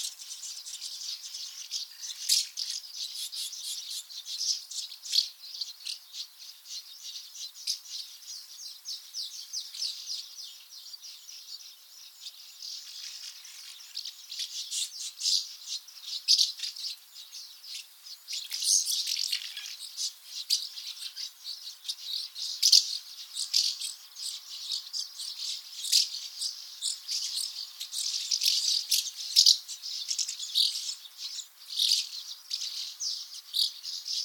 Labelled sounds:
Common House Martin (Delichon urbicum)